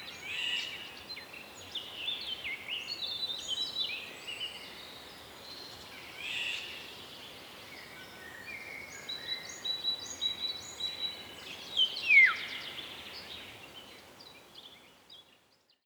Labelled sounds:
Eurasian Golden Oriole (Oriolus oriolus)
- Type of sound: call